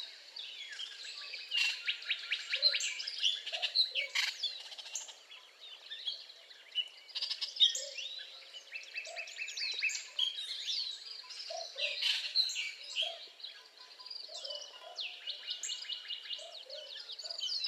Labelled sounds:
Streak-backed Oriole (Icterus pustulatus)